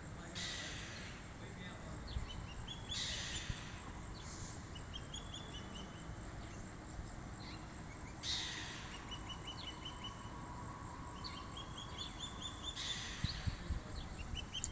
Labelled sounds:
Gabar Goshawk (Micronisus gabar)
- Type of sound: call